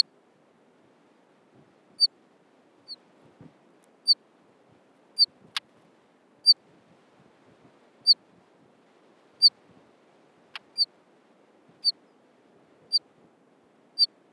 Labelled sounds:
Northern Wheatear (Oenanthe oenanthe)
- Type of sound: call